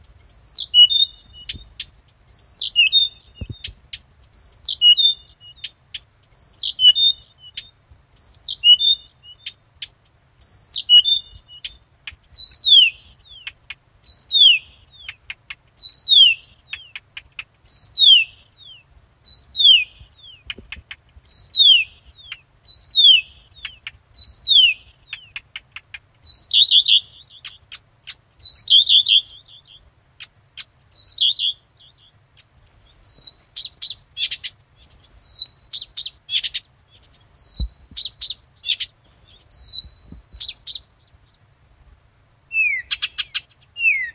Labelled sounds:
Blyth's Reed Warbler (Acrocephalus dumetorum)